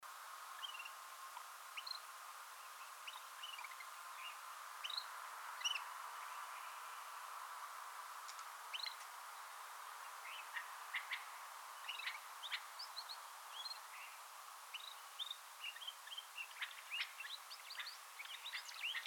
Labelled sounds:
Yemen Linnet (Linaria yemenensis)
- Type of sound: song
- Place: Dahna Falls مطعم ومنتجع واجهة تنومة (near Tanomah), Tanomah, Aseer Province, Saudi Arabia
- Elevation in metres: 2200
- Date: 2021-12-02 08:42